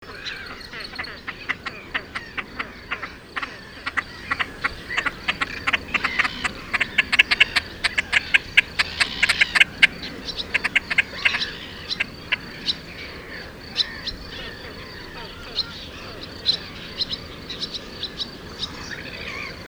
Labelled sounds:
Great Crested Grebe (Podiceps cristatus)
- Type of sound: parade, song
- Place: Mézières-en-Brenne, Indre, Centre, France
- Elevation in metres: 90
- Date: 2013-06-10 19:30